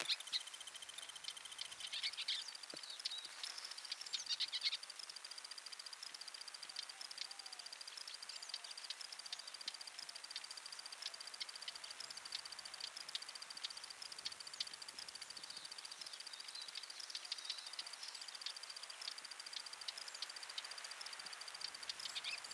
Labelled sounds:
Sykes's Warbler (Iduna rama)
- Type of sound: call, song, subsong
- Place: Madhure Kere, Bangalore Rural, Karnataka, India
- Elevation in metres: 850
- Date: 2016-09-03 09:30